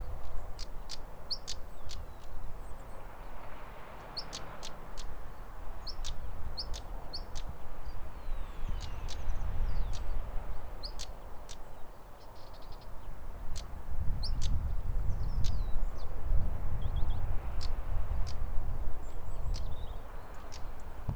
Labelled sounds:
European Stonechat (Saxicola rubicola)
- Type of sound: call
- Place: Rossa do Veiga, Portugal
- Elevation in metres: 20
- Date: 2022-11-19 07:57